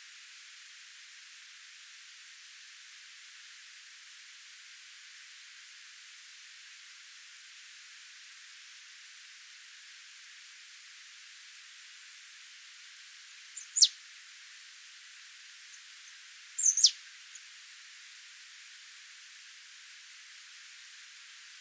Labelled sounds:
Marsh Tit (Poecile palustris)